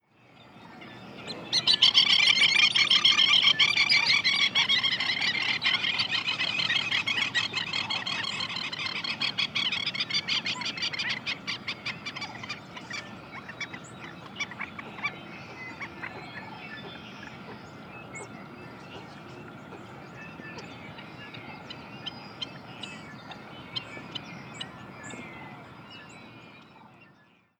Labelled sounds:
Black-necked Stilt (Himantopus mexicanus)
- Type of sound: call
- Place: Merced National Wildlife Refuge, Merced County, California, United States
- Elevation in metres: 30
- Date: 2017-02-12 17:42
- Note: A flock of about 15 to 20 Black-necked Stilts were standing, feeding in the marsh. They took off flying for a while, then returned to their starting position